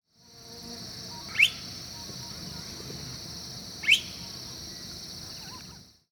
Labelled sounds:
Blue-faced Honeyeater (Entomyzon cyanotis)
- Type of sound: call
- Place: Georgetown, Etheridge Shire, Queensland, Australia
- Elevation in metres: 260
- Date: 2022-02-01 09:00